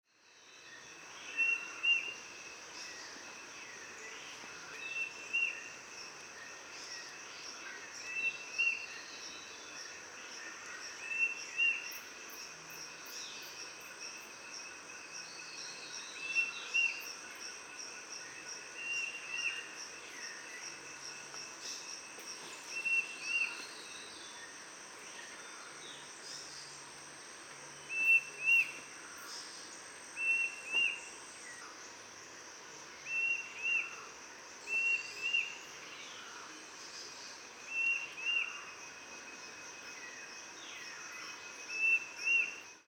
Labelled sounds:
Yellow-throated Cuckoo (Chrysococcyx flavigularis)
- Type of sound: song
- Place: Atewa Range, Ghana
- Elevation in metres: 800
- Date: 2017-11-12 07:32